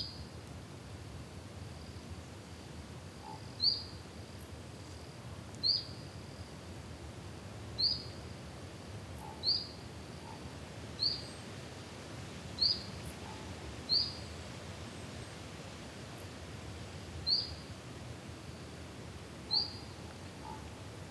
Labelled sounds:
Common Chiffchaff (Phylloscopus collybita)